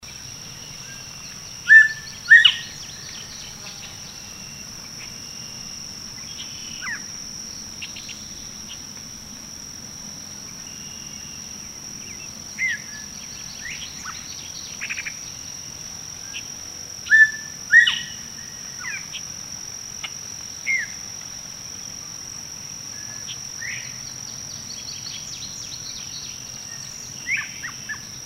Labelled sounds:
Northern Bobwhite (Colinus virginianus)
- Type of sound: song
- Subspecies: virginianus
- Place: Sapp Rd. Greene County, Tennessee, United States
- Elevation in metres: 300
- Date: 2012-06-17
- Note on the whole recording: Several birds here along the road